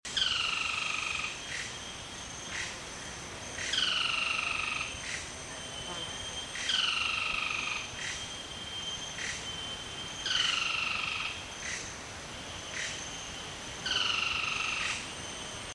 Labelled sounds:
Olive-backed Foliage-gleaner (Automolus infuscatus)
- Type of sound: song
- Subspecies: badius
- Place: San Carlos del Rio Negro, Amazonas, Venezuela
- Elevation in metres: 119
- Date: 1985-04-07
- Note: Showing a "great puffy white throat, like a brush-finch."